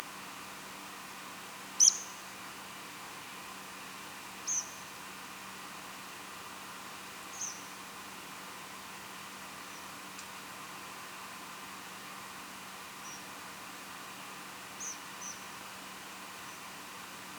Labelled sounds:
Tree Pipit (Anthus trivialis)
- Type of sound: nocturnal flight call
- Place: Skanörs södra stadspark, Vellinge Municipality, Skåne län, Sweden
- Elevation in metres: 0
- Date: 2020-09-15 02:37